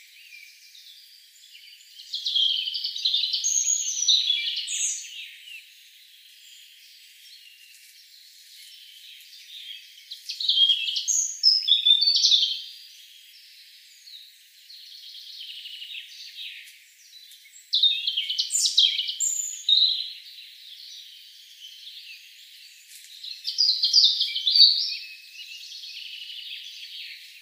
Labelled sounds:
European Robin (Erithacus rubecula)
- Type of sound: song